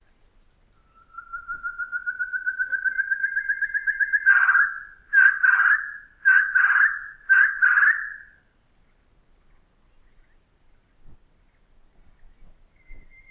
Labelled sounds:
Ferruginous Partridge (Caloperdix oculeus)
- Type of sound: song
- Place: KM 16-18, Kaengkrachan NP, Thailand
- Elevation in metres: 380
- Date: 2014-01-05 11:00
- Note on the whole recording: bird remained on a ridge and gave brief views